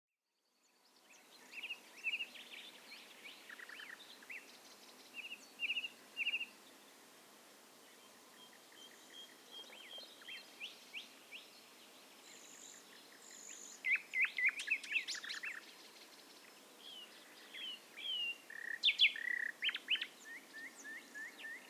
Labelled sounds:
Common Nightingale (Luscinia megarhynchos)
- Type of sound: song
- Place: Darkesh, Maneh Va Samalqan, North Khorasan Province, Iran
- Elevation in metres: 1200
- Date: 2022-04-30 14:55